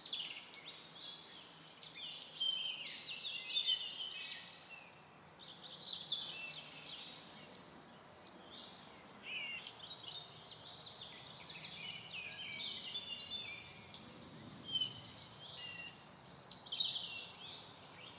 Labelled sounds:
Collared Flycatcher (Ficedula albicollis)